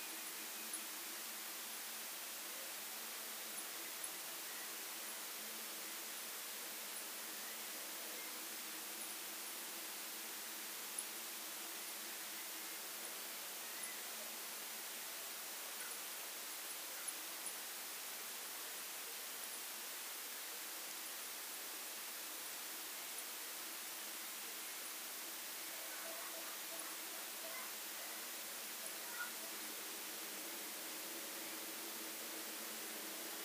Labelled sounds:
Eurasian Whimbrel (Numenius phaeopus)
- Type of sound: nocturnal flight call